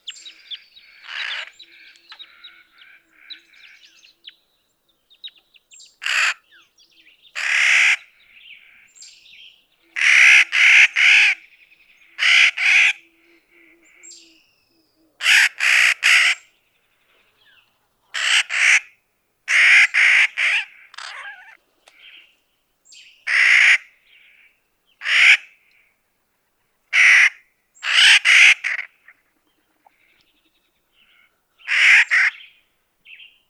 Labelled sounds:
Clark's Nutcracker (Nucifraga columbiana)
- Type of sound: whisper song and calls